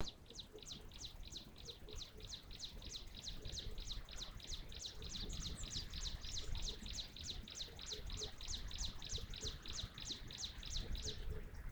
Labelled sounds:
Chinese Leaf Warbler (Phylloscopus yunnanensis)
- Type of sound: song
- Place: Zhangjiakou, Hebei, China
- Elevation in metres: 1700
- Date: 2023-06-11 07:30